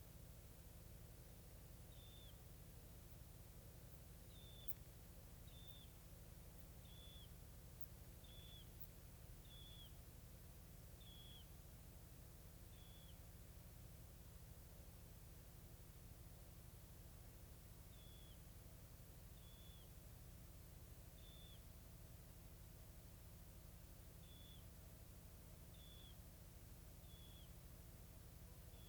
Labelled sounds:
Dunlin (Calidris alpina)
- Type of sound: nocturnal flight call